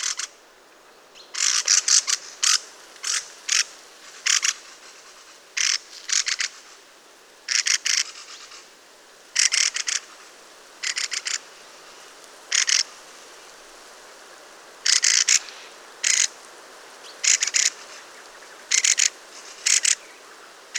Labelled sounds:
Mistle Thrush (Turdus viscivorus)
- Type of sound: call